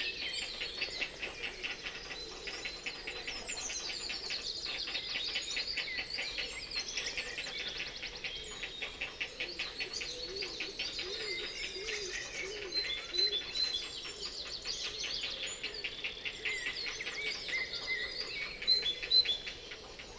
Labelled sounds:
Grey Heron (Ardea cinerea)